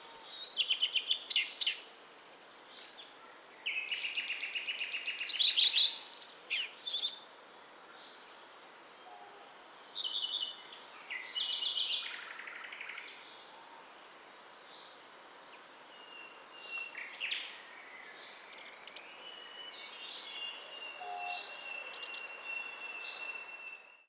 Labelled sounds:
Common Redstart (Phoenicurus phoenicurus)
- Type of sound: call, song
- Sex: male
- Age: adult
- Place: South Park (near Głogów), Dolnośląskie Voivodeship, Poland
- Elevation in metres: 110
- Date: 2022-05-03 07:00
- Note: park in the city